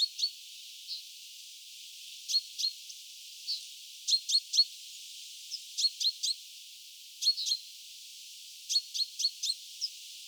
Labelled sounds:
Common Chaffinch (Fringilla coelebs)
- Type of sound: call